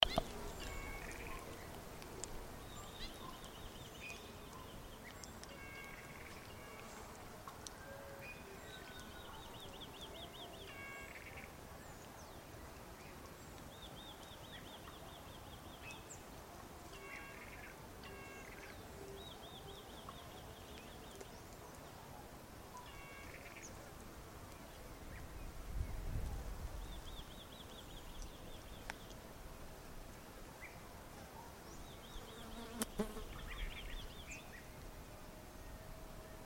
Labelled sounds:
Mosque Swallow (Cecropis senegalensis)
- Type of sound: song
- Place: Xanadu Farm, Lusaka, Zambia
- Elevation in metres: 1300
- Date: 2014-11-11 16:30